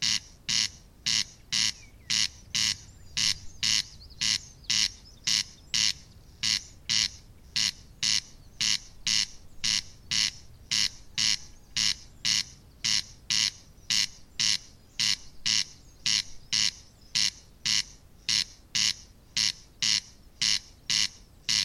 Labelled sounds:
Corn Crake (Crex crex)
- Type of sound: call